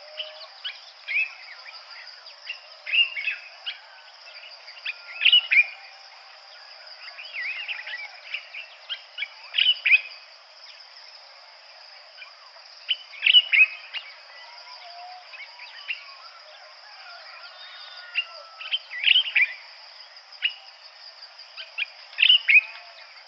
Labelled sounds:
Dark-capped Bulbul (Pycnonotus tricolor)